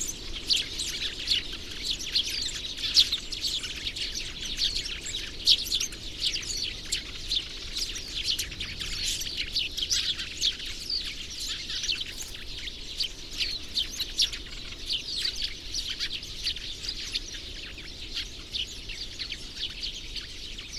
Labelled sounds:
Eurasian Tree Sparrow (Passer montanus)
- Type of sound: call